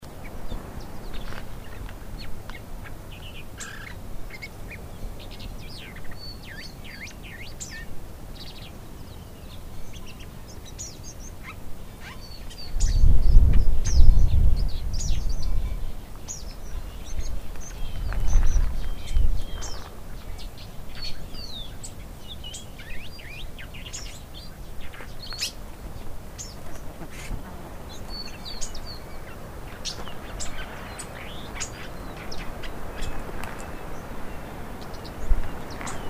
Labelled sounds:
White-banded Mockingbird (Mimus triurus)
- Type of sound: song
- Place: Aeropuerto de la ciudad de San Luis, San Luis, Argentina
- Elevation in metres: 400
- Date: 2012-02-06